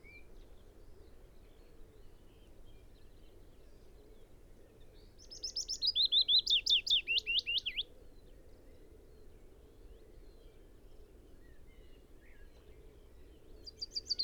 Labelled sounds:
Willow Warbler (Phylloscopus trochilus)
- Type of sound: song